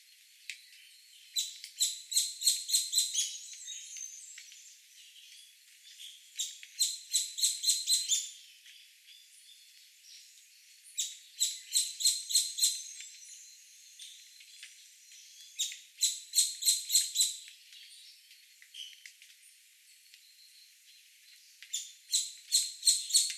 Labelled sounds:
Streak-capped Treehunter (Thripadectes virgaticeps)
- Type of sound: song
- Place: Mindo, Pichincha, Ecuador
- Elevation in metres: 1200
- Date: 2015-02-02 07:00